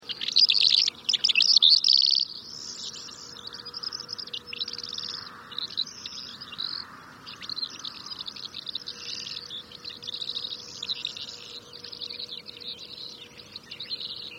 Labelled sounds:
Calandra Lark (Melanocorypha calandra)
- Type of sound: song
- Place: Timoneda d'Alfés, Lleida, Catalonia, Spain
- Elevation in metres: 190
- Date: 2017-02-25 12:01